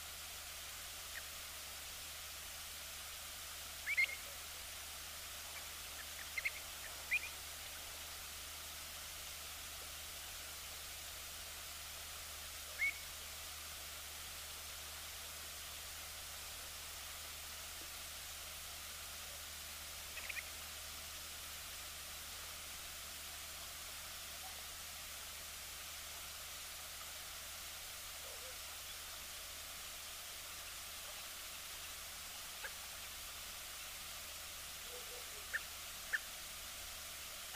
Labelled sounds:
Pied Avocet (Recurvirostra avosetta)